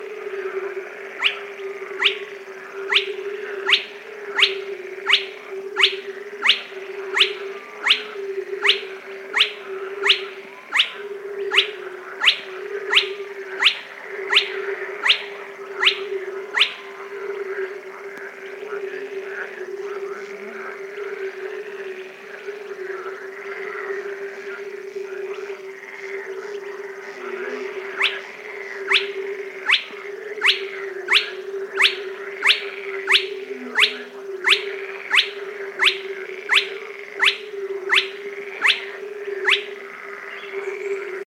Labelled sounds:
Spotted Crake (Porzana porzana)
- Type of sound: song
- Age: adult
- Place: lubelskie voivodeship, Poland
- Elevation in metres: 240
- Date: 2021-05-28 21:10